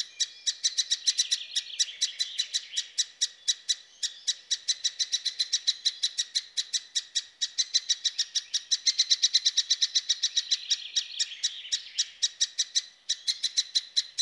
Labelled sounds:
Lesser Spotted Woodpecker (Dryobates minor)
- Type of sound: alarm call